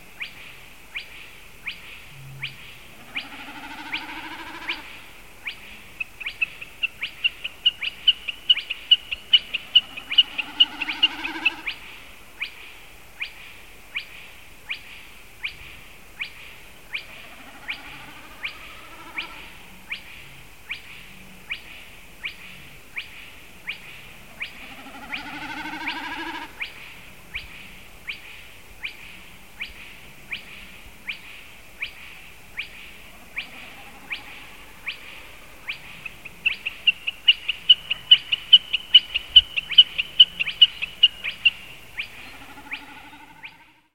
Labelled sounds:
Spotted Crake (Porzana porzana)
- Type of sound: song